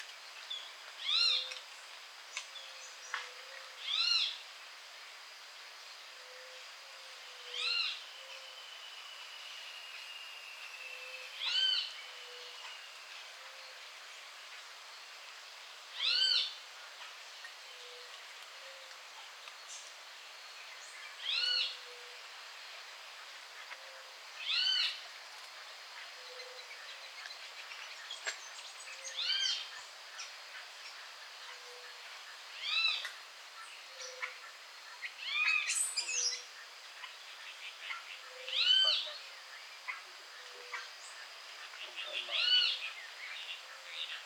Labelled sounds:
Great Kiskadee (Pitangus sulphuratus)
- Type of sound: song
- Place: Bosque El Algarrobo, Vereda San Pedro, Tamara, Casanare, Colombia
- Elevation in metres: 560
- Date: 2015-03-23 08:50